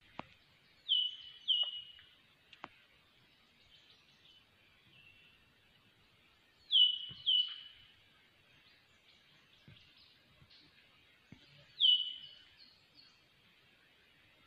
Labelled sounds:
Waller's Starling (Onychognathus walleri)
- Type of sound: call
- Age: adult
- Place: Machame route, mt Kilimanjaro National park, Tanzania
- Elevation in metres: 1800
- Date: 2022-10-10 15:03